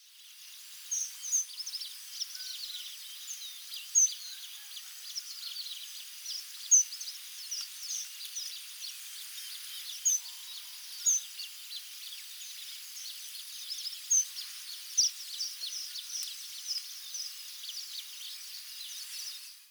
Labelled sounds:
Red Avadavat (Amandava amandava)
- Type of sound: call
- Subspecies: punicea
- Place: Ban Thakhek (Mekong), Vientiane Prefecture, Laos
- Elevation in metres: 170
- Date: 2023-05-13 08:00
- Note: Several birds calling, possibly involving both adults and juveniles (note two call types, different frequencies)